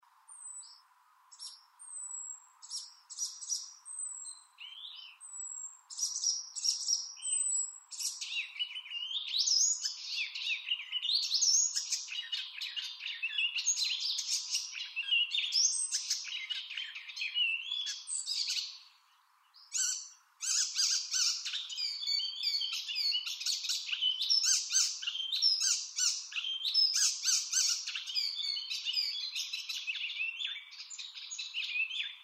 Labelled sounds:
Icterine Warbler (Hippolais icterina)
- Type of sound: song
- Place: NAM-locatie Drooggemaakte Grote Polder, Stompwijk, ZH, Netherlands
- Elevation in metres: -5
- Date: 2014-06-02 07:20